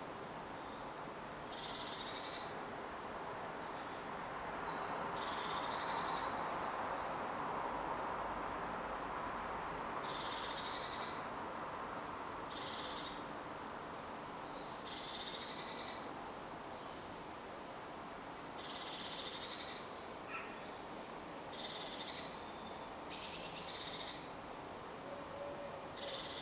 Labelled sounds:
Eurasian Blue Tit (Cyanistes caeruleus)